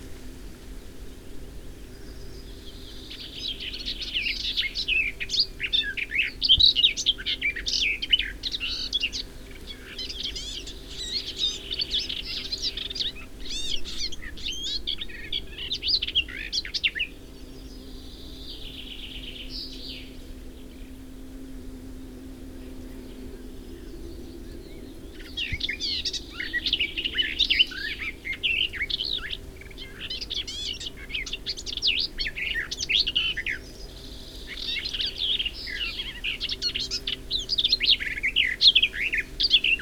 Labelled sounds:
Garden Warbler (Sylvia borin)
- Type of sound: song